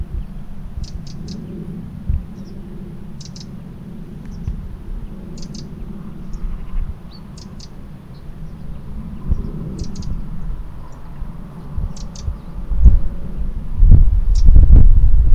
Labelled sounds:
Eurasian Wren (Troglodytes troglodytes)
- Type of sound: call
- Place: Coucy, Ardennes, Grand Est, France
- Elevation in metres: 100
- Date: 2018-10-03 11:00